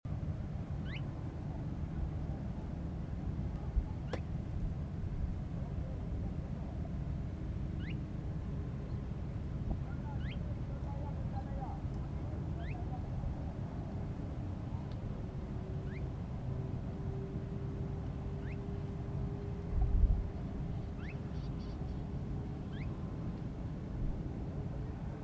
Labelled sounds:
Javan Plover (Charadrius javanicus)
- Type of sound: call
- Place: Serangan island (south), Bali, Indonesia
- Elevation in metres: 0
- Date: 2015-10-12 13:00
- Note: on the bay shore